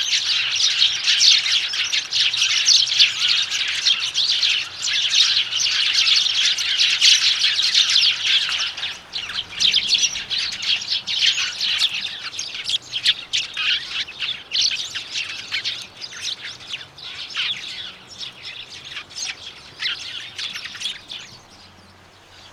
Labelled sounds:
Eurasian Tree Sparrow (Passer montanus)
- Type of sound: call